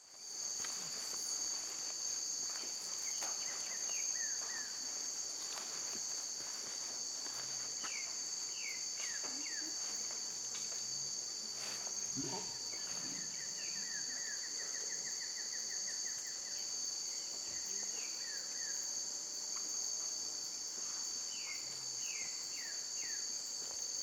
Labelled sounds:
Blue-grey Saltator (Saltator coerulescens)
- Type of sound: song
- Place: Santa Rosa; at km 5 along road to Riberalta, Beni, Bolivia
- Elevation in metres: 160
- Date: 2017-01-05 07:00
- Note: Recorded in a lodge, in "Las Pampas del Yacuma"